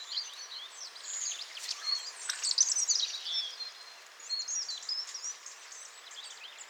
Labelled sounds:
Common Chiffchaff (Phylloscopus collybita)
- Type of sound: call
- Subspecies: tristis
- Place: Herblay, Val-d'Oise, Île-de-France, France
- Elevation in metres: 20
- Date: 2019-11-24 08:30